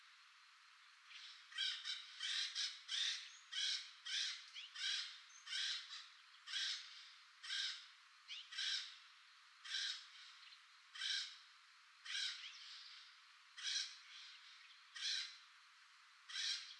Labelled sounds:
Acorn Woodpecker (Melanerpes formicivorus)
- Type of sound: call
- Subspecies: formicivorus
- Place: San Simon, Cochise County, Arizona, United States
- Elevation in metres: 1600
- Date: 2019-08-17 05:35